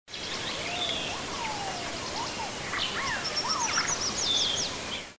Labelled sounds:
Yellow-footed Green Pigeon (Treron phoenicopterus)
- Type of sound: song
- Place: Atekarwadi, Pune, Maharashtra, India
- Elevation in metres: 1000
- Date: 2017-05-04 09:00